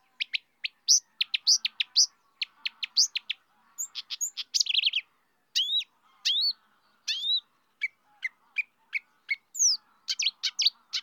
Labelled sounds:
Marsh Warbler (Acrocephalus palustris)
- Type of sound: song